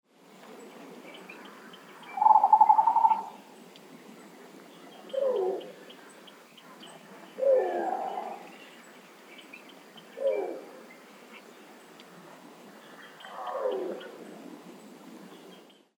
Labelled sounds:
Great Blue Turaco (Corythaeola cristata)
- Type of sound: call, song
- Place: Mubwindi trail, Ruhija, Bwindi Impenetrable Forest, Uganda
- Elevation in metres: 2200
- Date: 2015-02-27 11:25